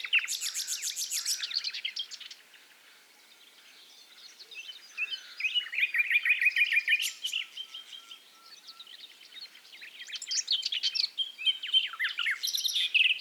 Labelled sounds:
Common Nightingale (Luscinia megarhynchos)
- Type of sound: song